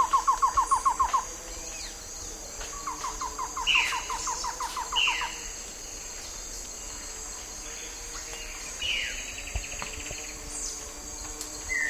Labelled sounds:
Cocha Antshrike (Thamnophilus praecox)
- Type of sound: song